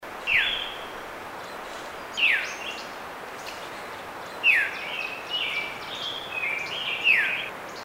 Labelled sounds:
Veery (Catharus fuscescens)
- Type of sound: call
- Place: Cherohala Skyway, North River Rd, Cherokee National Forest, North Carolina, United States
- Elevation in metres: 1300
- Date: 2013-05-23 10:30